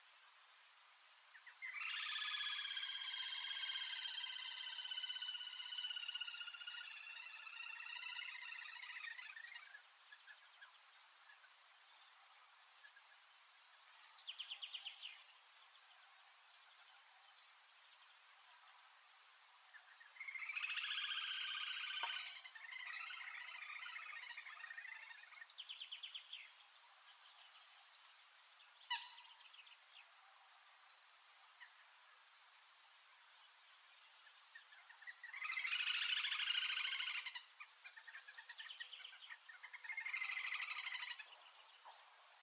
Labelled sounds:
Little Grebe (Tachybaptus ruficollis)
- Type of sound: song
- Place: Višnjevac, Općina Osijek, Osječko-baranjska županija, Croatia
- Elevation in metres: 90
- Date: 2021-03-26 11:30